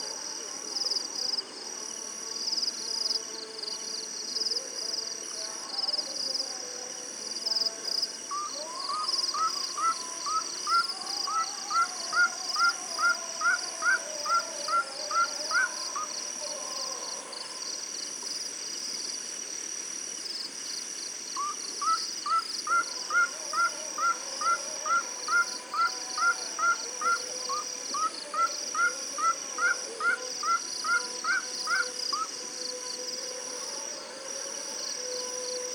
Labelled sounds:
Pale-vented Bush-hen (Amaurornis moluccana)
- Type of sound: call